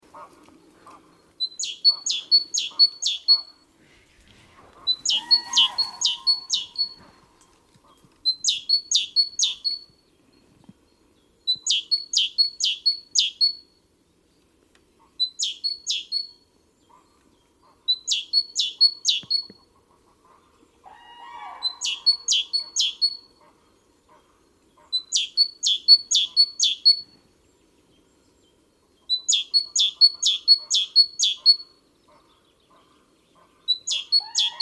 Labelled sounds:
Great Tit (Parus major)
- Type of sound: song
- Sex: male
- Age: adult
- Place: Stange, Hedmark, Norway
- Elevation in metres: 150
- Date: 2020-03-29 12:30